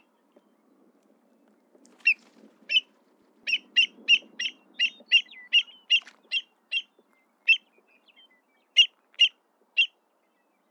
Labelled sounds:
American Avocet (Recurvirostra americana)